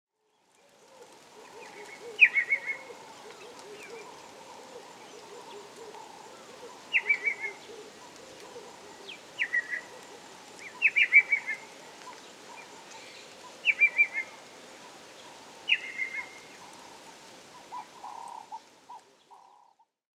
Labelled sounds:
Red-faced Mousebird (Urocolius indicus)
- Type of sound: song
- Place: Northern Tuli Game Reserve, Botswana
- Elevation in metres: 550
- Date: 2023-09-07 07:30